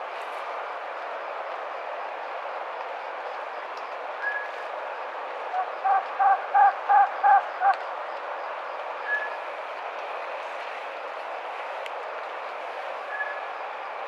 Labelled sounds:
Rainforest Scops Owl (Otus rutilus)
- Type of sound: call
- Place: Ranomafana National Park, Vohiparara, Madagascar
- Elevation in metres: 950
- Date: 2018-05-21 18:30
- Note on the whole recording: Natural calls of single individual perched about 5 meters high in bushes around tree, with river about 150 meters away